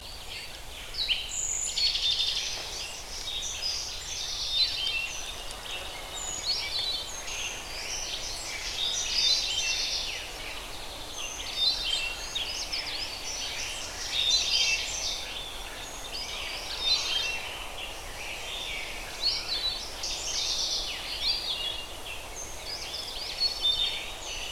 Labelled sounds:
Russet Nightingale-Thrush (Catharus occidentalis)
- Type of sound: song
- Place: Floripondio road, Volcan de Nieve, Jalisco, Mexico
- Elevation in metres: 2400
- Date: 2002-03-25 06:15
- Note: ID certainty 80%. (Archiv. tape 141 side A track 17 seq. A)